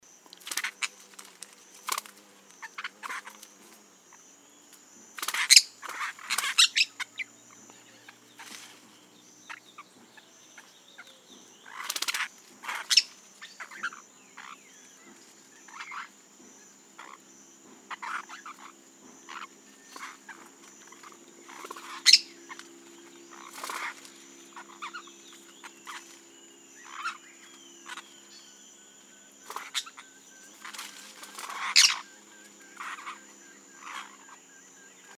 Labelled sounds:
Yellow-chevroned Parakeet (Brotogeris chiriri)
- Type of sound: call, calls while feeding
- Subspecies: chiriri
- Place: Rio Araguaia. Caseara, Brazil
- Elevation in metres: 170
- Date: 2002-01-26 09:13